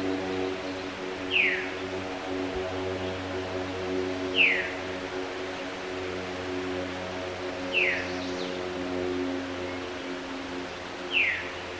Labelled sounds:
Veery (Catharus fuscescens)